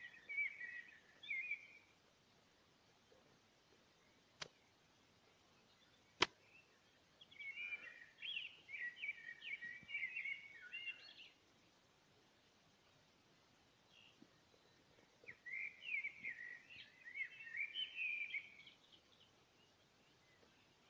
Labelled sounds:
Common Blackbird (Turdus merula)
- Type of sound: song